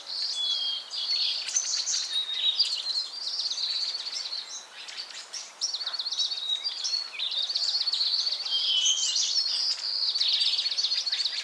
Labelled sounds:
White-crowned Sparrow (Zonotrichia leucophrys)
- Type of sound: song